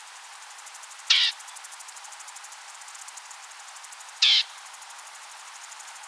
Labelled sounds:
Dartford Warbler (Curruca undata)
- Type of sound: call
- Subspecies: undata
- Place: Mexilhoeira Grande, Portimão, Faro, Portugal
- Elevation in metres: 130
- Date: 2019-06-29 08:30
- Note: two calls ("dzhey")